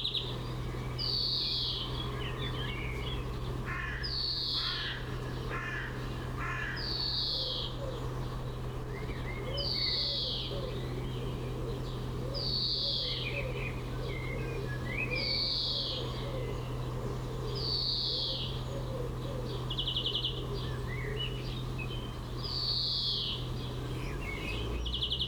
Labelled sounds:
European Greenfinch (Chloris chloris)
- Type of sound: song